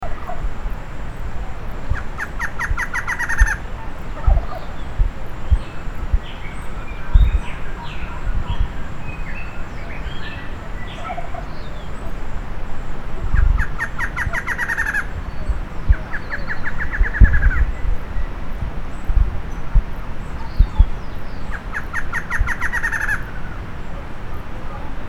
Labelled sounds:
Bar-crested Antshrike (Thamnophilus multistriatus)
- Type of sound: song
- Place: Ibague, Tolima, Colombia
- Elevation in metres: 1500
- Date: 2008-02-17 12:45
- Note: Bird seen, duet